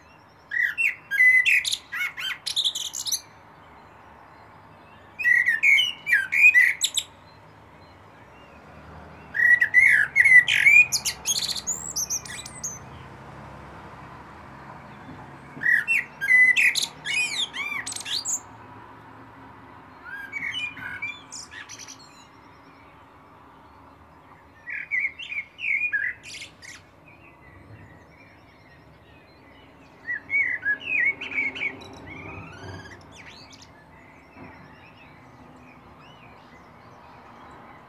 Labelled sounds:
Common Blackbird (Turdus merula)
- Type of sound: song